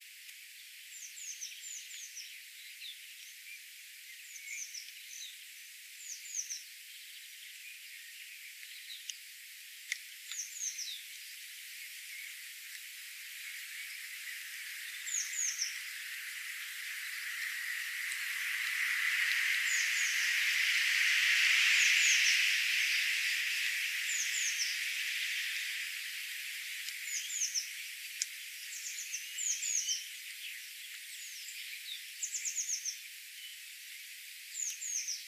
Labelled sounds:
Eurasian Blue Tit (Cyanistes caeruleus)
- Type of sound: call, song
- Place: Neuburg-Schrobenhausen (near Neuburg), Oberbayern, Bayern, Germany
- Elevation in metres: 380
- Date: 2015-03-27 07:30
- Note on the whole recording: -at rim of mixed forest in an 'snag-tree area'-- sound was trapped! ...sorry for the cars whose rushes on nearby street !!! -- "Vielen Dank an Hr. Maximilian R.!! -der meinen recorder Vorort Brachte"